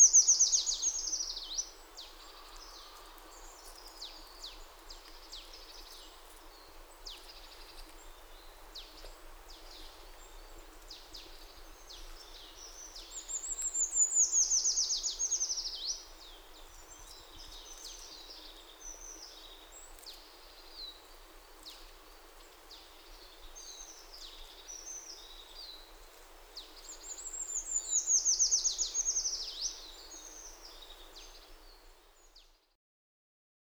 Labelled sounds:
Eurasian Treecreeper (Certhia familiaris)
- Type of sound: song